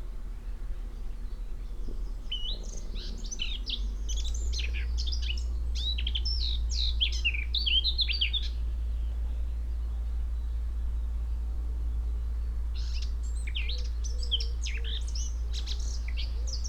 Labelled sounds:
Eurasian Blackcap (Sylvia atricapilla)
- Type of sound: song